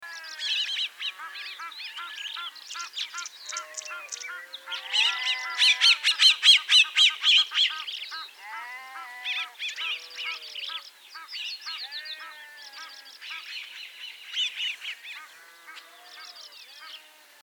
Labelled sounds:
Pied Starling (Lamprotornis bicolor)
- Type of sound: flight call
- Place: Aloe Canyons area, Swellendam Local Municipality, Overberg District Municipality, Western Cape, South Africa
- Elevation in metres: 90
- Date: 2019-11-19 06:16